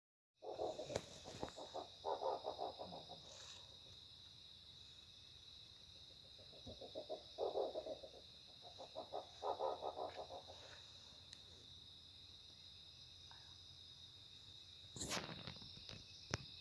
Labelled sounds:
Rusty-barred Owl (Strix hylophila)
- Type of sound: song
- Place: Montecarlo, Misiones, Argentina
- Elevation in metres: 240